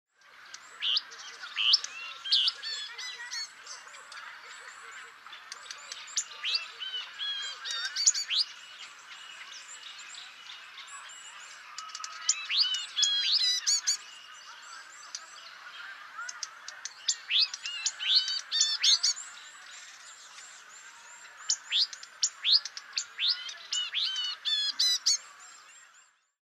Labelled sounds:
Red-faced Cisticola (Cisticola erythrops)
- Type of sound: song
- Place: Lake Awassa, Ethiopia
- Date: 2015-12-18 8:00